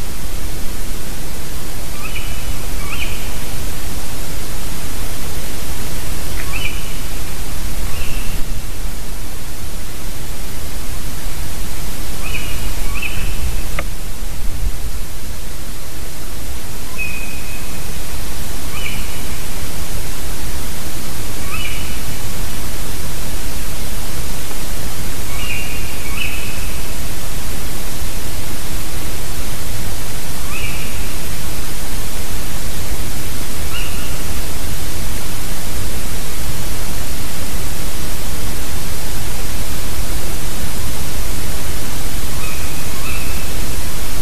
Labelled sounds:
White-tailed Eagle (Haliaeetus albicilla)